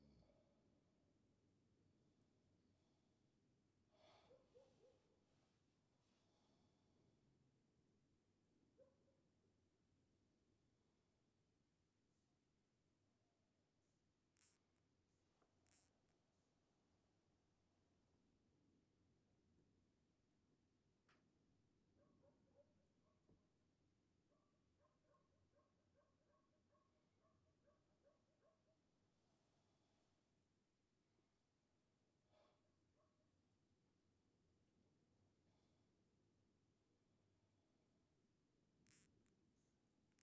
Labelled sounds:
Tosevsk's Plump Bush-cricket (Isophya tosevski)
- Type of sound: calling song
- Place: (N. Thessaloniki) Mt. Hortiatis, 22VI2008 loc4, Greece
- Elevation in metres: 960
- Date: 2008-06-23 00:46